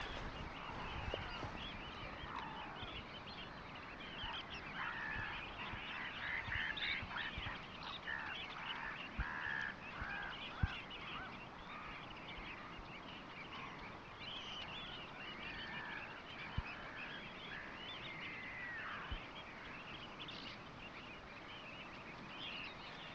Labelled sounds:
Dunlin (Calidris alpina)
- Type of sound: call
- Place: Falsterbo, Nabben - the tip only, Sweden
- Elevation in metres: 0
- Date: 2010-07-19 04:37
- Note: A flock of dunlins feeding - a bit far away